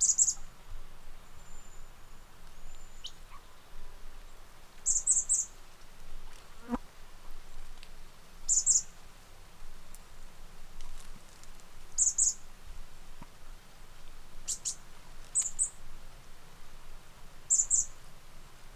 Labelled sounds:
Chestnut-backed Chickadee (Poecile rufescens)
- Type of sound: call